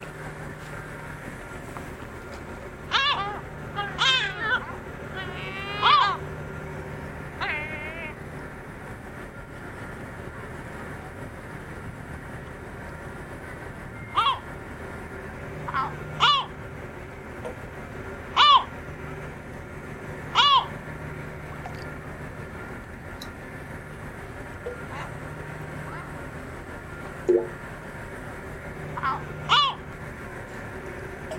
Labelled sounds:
Lesser Black-backed Gull (Larus fuscus)
- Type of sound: call
- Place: Schiermonnikoog, Schiermonnikoog, Friesland, Netherlands
- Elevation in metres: 0
- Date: 2010-06-01 06:30